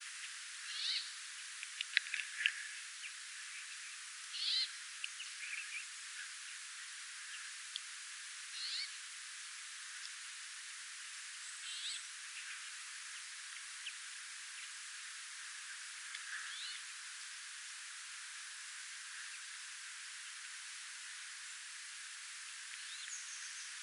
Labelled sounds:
Brambling (Fringilla montifringilla)
- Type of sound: call
- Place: Siebentischwald, Augsburg, Bavarian Swabia, Bavaria, Germany
- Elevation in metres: 500
- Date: 2014-10-25 09:30